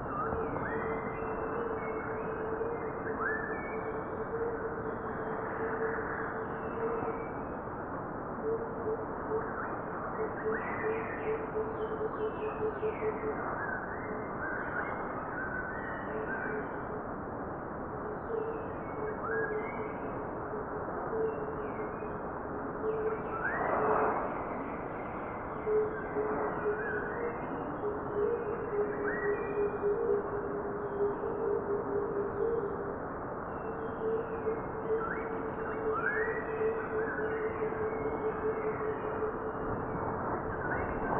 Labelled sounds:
Tambourine Dove (Turtur tympanistria)
- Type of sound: song